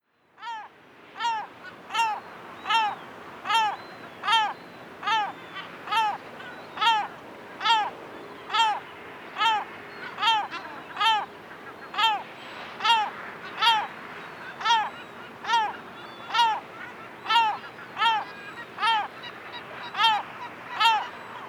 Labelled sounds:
Yellow-legged Gull (Larus michahellis)
- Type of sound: alarm call, call
- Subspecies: michahellis
- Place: Iles du Frioul, Marseille, Bouches-du-Rhône, Provence-Alpes-Côte d'Azur, France
- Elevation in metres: 30
- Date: 2015-05-24 11:00